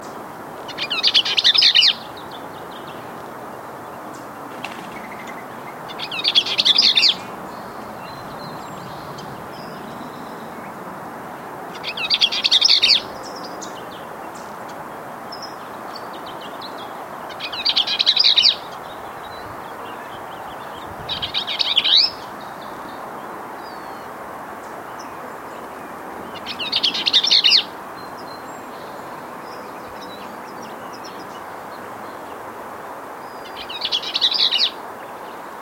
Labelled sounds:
Bell's Vireo (Vireo bellii)
- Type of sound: song
- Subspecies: pusillus
- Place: Hansen Dam Recreation Area, Los Angeles County, California, United States
- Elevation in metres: 300
- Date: 2014-05-10 11:29
- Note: Recorded at very close range (only 3-6 meters) as the bird moved rapidly among willows while feeding. The bird was very tame: I stood still as it moved past me. Recorded at a large recreation area with background noise from a highway, train, and people. Equipment: Olympus LS-10 equipped with a Sennheiser ME67 shotgun microphone. Modifications to the file: cropped at the beginning